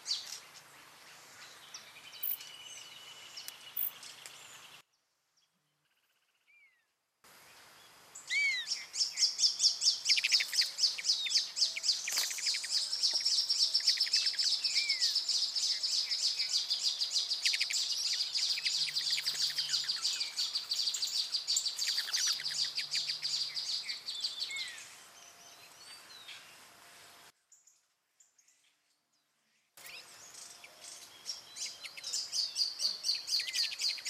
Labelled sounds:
Little Thornbird (Phacellodomus sibilatrix)